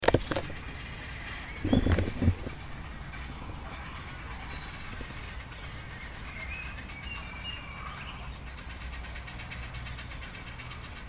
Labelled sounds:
Grey Heron (Ardea cinerea)
- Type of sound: call, song
- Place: Lyon, Rhône, Auvergne-Rhône-Alpes, France
- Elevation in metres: 170
- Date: 2018-06-05 10:00
- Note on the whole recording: En plein cœur de Lyon au parc de la tête d'or un colonie hérons s'agitent